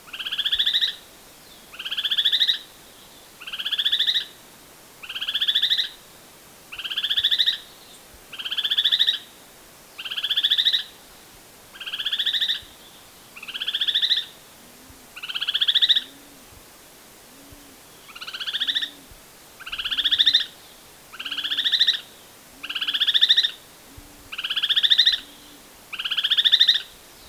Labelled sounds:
Perija Tapaculo (Scytalopus perijanus)
- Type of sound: song